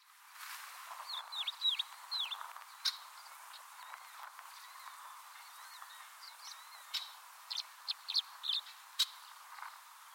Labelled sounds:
Tree Swallow (Tachycineta bicolor)
- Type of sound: song
- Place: Selwyn (near Harcourt), Peterborough County, Ontario, Canada
- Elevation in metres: 260
- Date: 2015-04-19 10:30
- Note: Calling near nestboxes